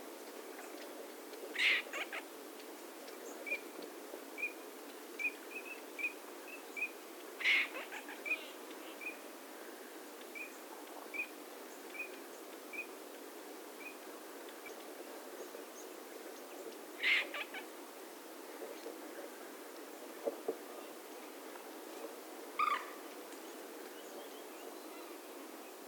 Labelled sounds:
Eurasian Teal (Anas crecca)
- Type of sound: call
- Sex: female, male
- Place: Labenne, Landes forest, Aquitaine, France
- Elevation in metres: 0
- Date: 2023-03-20 11:00